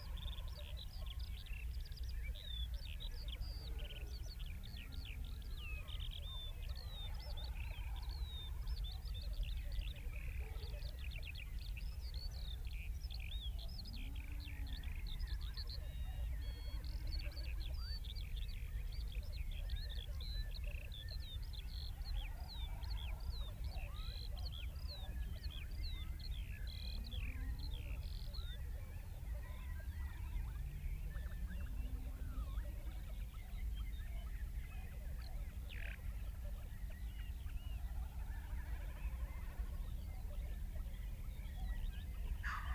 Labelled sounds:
Black Grouse (Lyrurus tetrix)